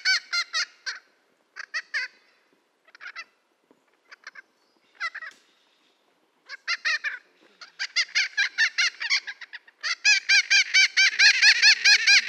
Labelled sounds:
Thick-billed Parrot (Rhynchopsitta pachyrhyncha)
- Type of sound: call